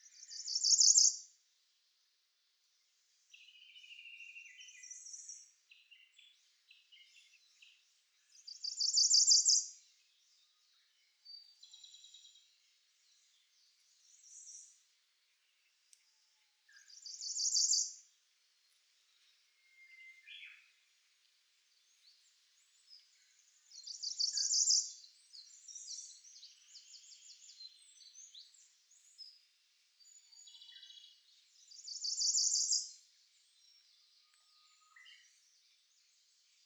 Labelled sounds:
Ijima's Leaf Warbler (Phylloscopus ijimae)
- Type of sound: song